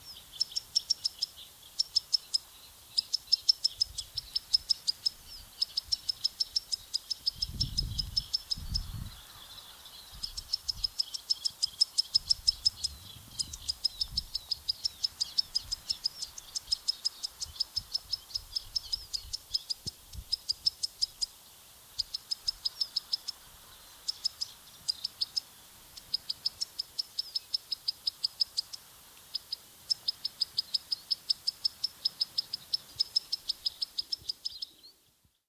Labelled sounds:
Zitting Cisticola (Cisticola juncidis)
- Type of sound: alarm call
- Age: adult
- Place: L'Aiguillon-la-Presqu'ile, Vendée, Pays de la Loire, France
- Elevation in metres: 0
- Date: 2007-05-01 08:30